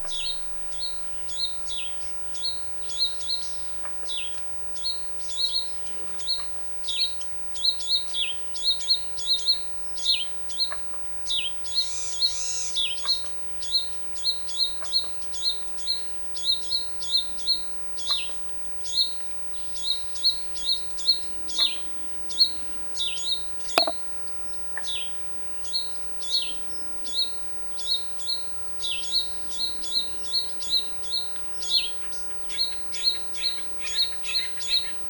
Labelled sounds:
Hutton's Vireo (Vireo huttoni)
- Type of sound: alarm call, song
- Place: Powder Canyon, Puente Hills, Los Angeles County, California, United States
- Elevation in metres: 220
- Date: 2013-02-02 11:02